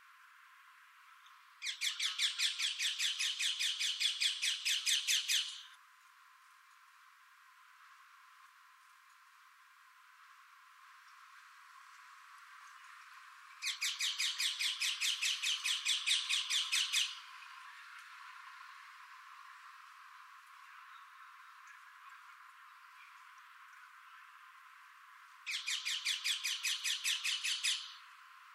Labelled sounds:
Rose-ringed Parakeet (Psittacula krameri)
- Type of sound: call